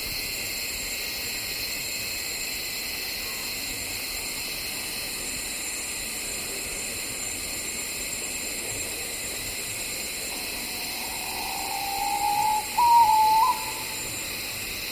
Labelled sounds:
Papuan Pitta (Erythropitta macklotii)
- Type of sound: song